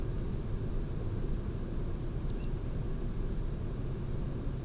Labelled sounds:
Buff-bellied Pipit (Anthus rubescens)
- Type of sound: nocturnal flight call
- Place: Cavan-Monaghan (near Millbrook), Peterborough County, Ontario, Canada
- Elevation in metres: 240
- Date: 2021-09-14 04:30
- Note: Single NFC, nocturnal flight call station